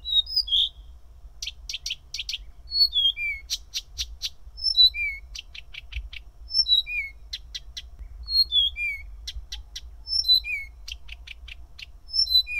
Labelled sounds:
Blyth's Reed Warbler (Acrocephalus dumetorum)